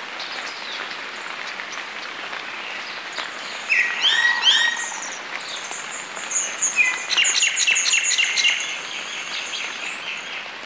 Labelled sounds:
Common Myna (Acridotheres tristis)